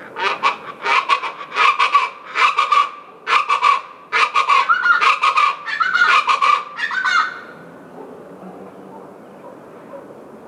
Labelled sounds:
Plain Chachalaca (Ortalis vetula)
- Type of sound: song